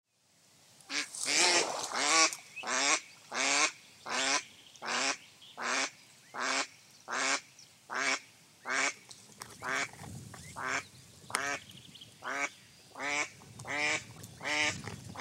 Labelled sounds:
Mallard (Anas platyrhynchos)
- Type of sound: alarm call, call
- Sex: female
- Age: juvenile
- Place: Lümanda vald, Saaremaa, Estonia
- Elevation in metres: 0
- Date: 2017-06-09 09:53
- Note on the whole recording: Mother Mallard with 25 days old young resting on river bank surprised by Red Fox. Then from the water they turn against the Fox together. After a while the Fox backs off and family Mallard leaves the area. Recorded from webcam Beaver (Kobras), Lümanda vald, Saaremaa, Estonia